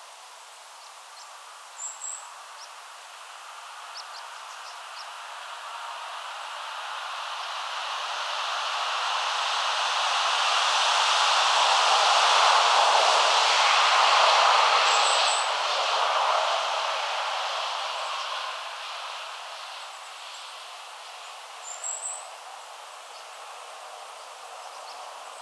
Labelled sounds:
Goldcrest (Regulus regulus)